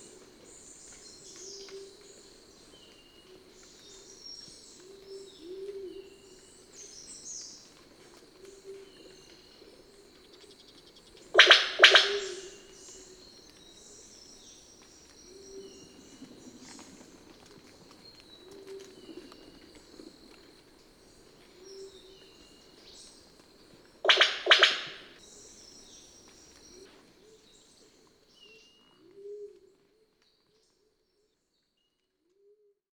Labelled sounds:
Black Sicklebill (Epimachus fastosus)